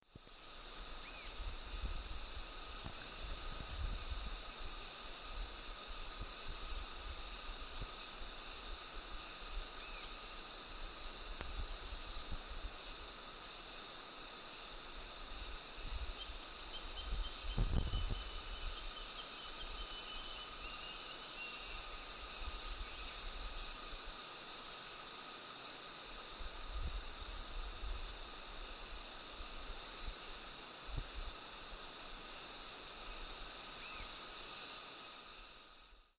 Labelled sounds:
Moustached Treeswift (Hemiprocne mystacea)
- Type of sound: call
- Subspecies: confirmata
- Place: Wamlana Logging Road, Buru, Indonesia
- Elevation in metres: 950
- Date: 2017-05-29 10:00